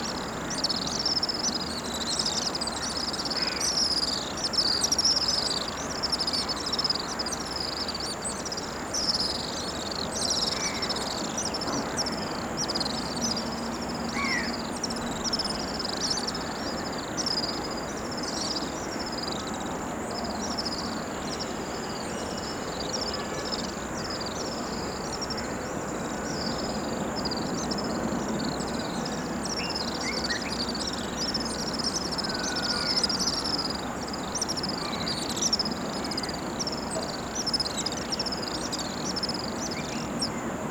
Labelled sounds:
Little Swift (Apus affinis)
- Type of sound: call
- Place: Research Flats on campus, University of Dar es salaam, Tanzania
- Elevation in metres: 100
- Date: 2018-10-27 18:57